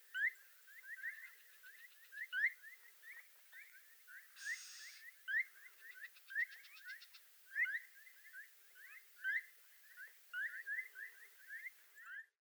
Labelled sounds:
Phainopepla (Phainopepla nitens)
- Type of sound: call